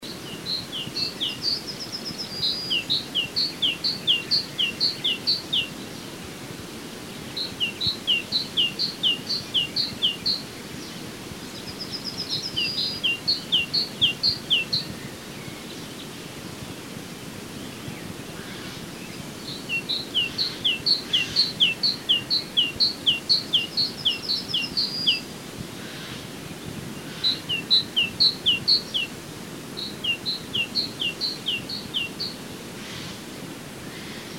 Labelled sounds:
Great Tit (Parus major)
- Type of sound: song
- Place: Budy, Poland
- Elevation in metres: 105
- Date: 1988-06-30